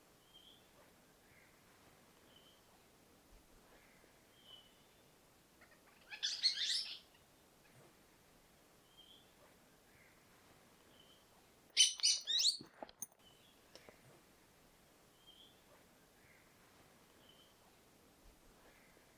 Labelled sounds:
Scimitar-winged Piha (Lipaugus uropygialis)
- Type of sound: posible lek